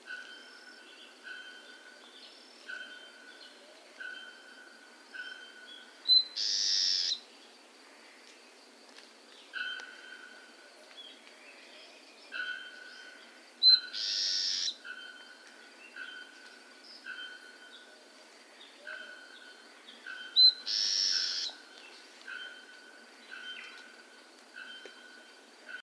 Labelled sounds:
Ochre-rumped Antbird (Drymophila ochropyga)
- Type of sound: song